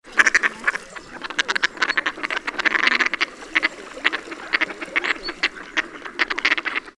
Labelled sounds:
Mallard (Anas platyrhynchos)
- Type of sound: song
- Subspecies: platyrhynchos
- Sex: female
- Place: Gmina Piecki (near Krutyń), mrągowski, warmińsko-mazurskie, Poland
- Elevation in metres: 130
- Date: 2016-02-15 14:00
- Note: One female with "head side" position adoring the male